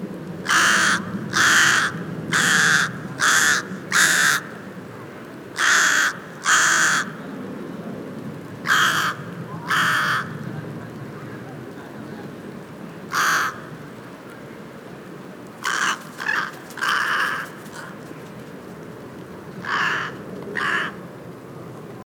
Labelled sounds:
Rook (Corvus frugilegus)
- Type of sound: call